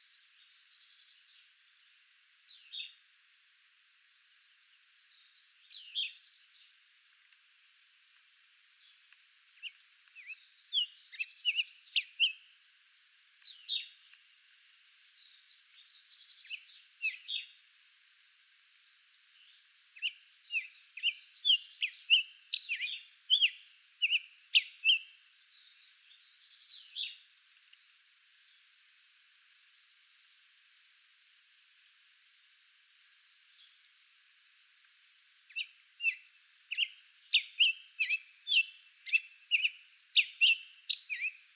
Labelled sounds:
Hepatic Tanager (Piranga hepatica)